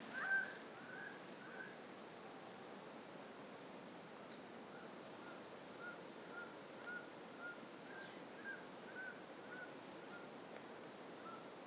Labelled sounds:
Augur Buzzard (Buteo augur)
- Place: Wumingu (near Wundanyi), Wundanyi, Taita-Taveta County, Kenya
- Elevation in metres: 1800
- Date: 2023-08-18 12:30